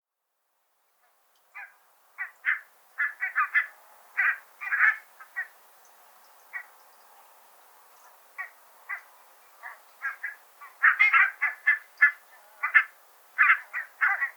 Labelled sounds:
Barnacle Goose (Branta leucopsis)
- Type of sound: flight call, nocturnal flight call
- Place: Ida Gerhard, Netherlands
- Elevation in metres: 10
- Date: 2021-10-31 04:28
- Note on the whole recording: small flock migrating